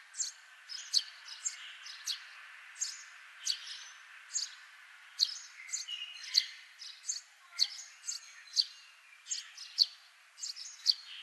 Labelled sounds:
Eurasian Tree Sparrow (Passer montanus)